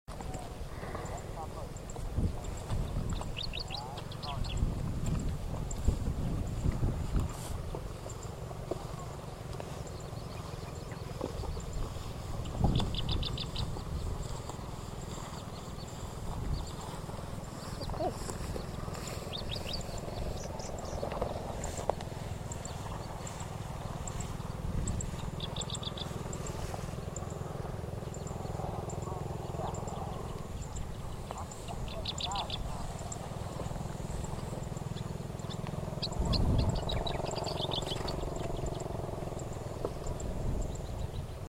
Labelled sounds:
Striated Grassbird (Megalurus palustris)
- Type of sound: song
- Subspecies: toklao
- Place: Prolay, Kouk Thlok Kraom, Cambodia
- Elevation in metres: 20
- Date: 2014-03-06 07:30
- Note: Hanging on in remnant scrub amidst the paddies, and very vocal